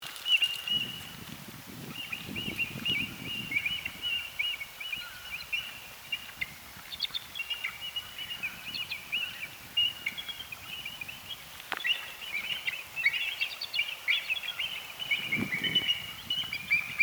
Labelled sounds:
Bald Eagle (Haliaeetus leucocephalus)
- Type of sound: call
- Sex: female, male
- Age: adult
- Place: Occoquan Bay NWR, Prince William County, Virginia, United States
- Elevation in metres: 0
- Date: 2019-12-24 14:00
- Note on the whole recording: Two pairs, one in foreground, one more distant, flying over bay about 100-200m away